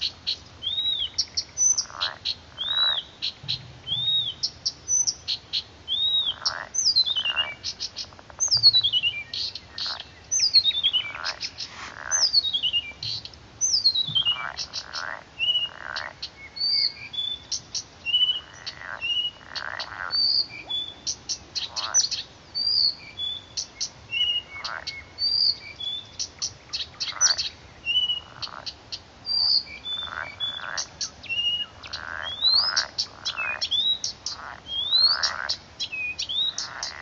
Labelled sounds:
Blyth's Reed Warbler (Acrocephalus dumetorum)
- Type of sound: song